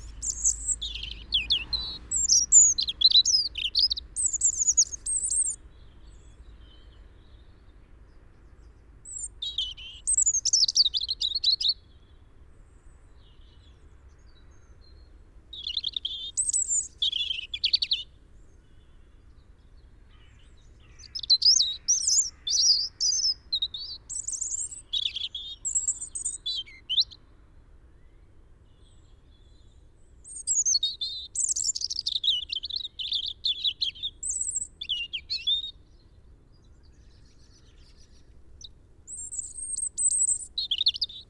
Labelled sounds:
European Robin (Erithacus rubecula)
- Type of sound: song